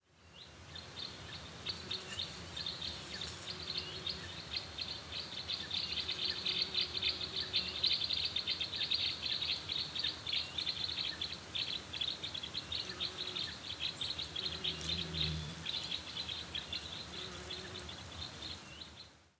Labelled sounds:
Red Crossbill (Loxia curvirostra)
- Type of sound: flight call
- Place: Kåddis, Umeå, Västerbottens län, Sweden
- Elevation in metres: 60
- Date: 2023-07-06 14:00